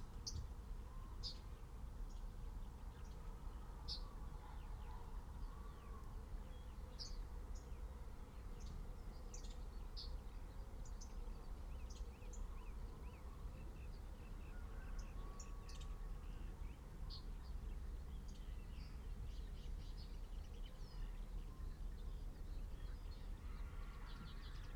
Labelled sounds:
Yellowhammer (Emberiza citrinella)
- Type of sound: call